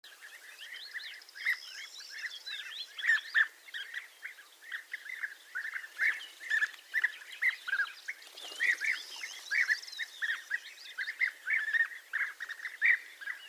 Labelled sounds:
European Bee-eater (Merops apiaster)
- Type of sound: begging call, call, flight call, song
- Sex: female, male
- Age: juvenile
- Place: cortijo los carrizos, castilblanco de los arroyos, sevilla, andalucía, Spain
- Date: 2016-05-25